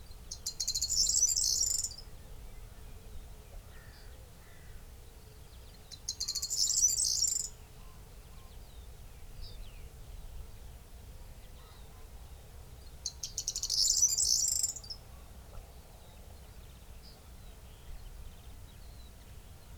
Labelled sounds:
Corn Bunting (Emberiza calandra)
- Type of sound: song